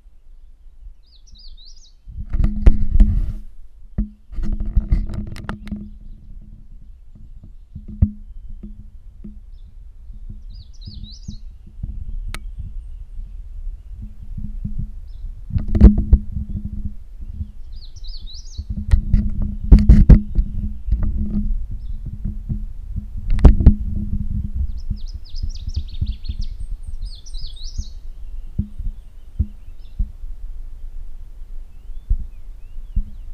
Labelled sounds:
Magnolia Warbler (Setophaga magnolia)